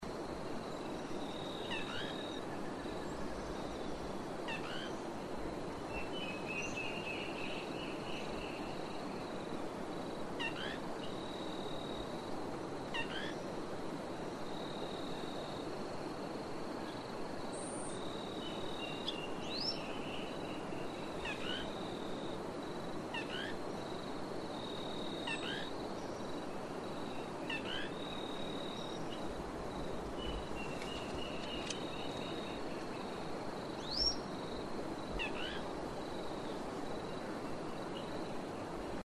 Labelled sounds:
Cerulean-capped Manakin (Lepidothrix coeruleocapilla)
- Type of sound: song
- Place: Cock-of-the-Rock Lodge, San Pedro, Pilcopata Road, Dpto. Cusco About 3km down rd from the lodge, Peru
- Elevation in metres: 1250
- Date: 2005-10-21 08:30